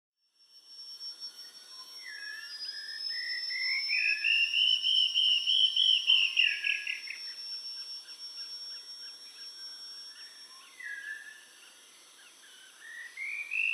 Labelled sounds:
Square-tailed Drongo-Cuckoo (Surniculus lugubris)
- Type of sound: call
- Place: Kuala Terenggan area. Taman Negara, Pahang, Malaysia
- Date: 2014-06-03 14:00